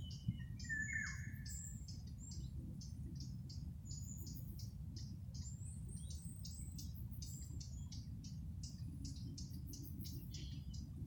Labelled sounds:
Eurasian Golden Oriole (Oriolus oriolus)
- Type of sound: song